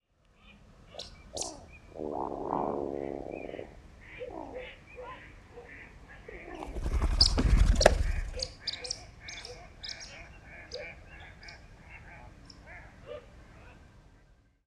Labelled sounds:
Eurasian Woodcock (Scolopax rusticola)
- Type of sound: call, song, call from ground, wing flutter
- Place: Bådahällan, Umeå Municipality, Västerbotten County, Sweden
- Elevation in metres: 0
- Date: 2023-04-18 22:30